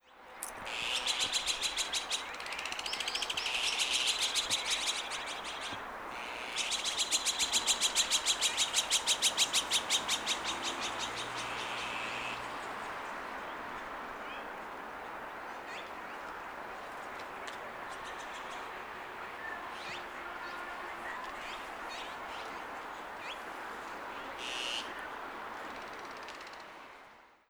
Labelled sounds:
Azure-winged Magpie (Cyanopica cyanus)
- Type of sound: call, flight call
- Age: adult
- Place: Jeonju, Jeollabuk-do, South Korea
- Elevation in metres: 60
- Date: 2023-02-15 13:30
- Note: Noisy flock of 30-40 birds coming down to rubbish on bank by roadside by river; high pass filter (1000Hz, 6db) applied